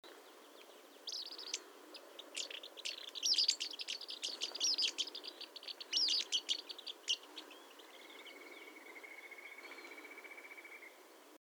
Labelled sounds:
Tufted Tit-Tyrant (Anairetes parulus)
- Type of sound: call
- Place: Santa Barbara, Sector San Martin, PN Yanachaga-Chemillen, Pasco, Peru
- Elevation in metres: 3200
- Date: 2010-08-20 6:18
- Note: I saw Tit-Tyrants. Have not searched for similar sounds yet. Recorded on a CORBIDI expedition